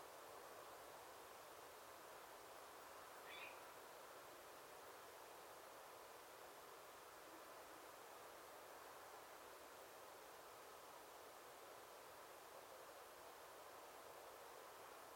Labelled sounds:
Grey Heron (Ardea cinerea)
- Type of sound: flight call, nocturnal flight call
- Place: Zwijndrecht, Prinsessenpark, Zuid-Holland, Netherlands
- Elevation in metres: 0
- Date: 2019-09-09 00:30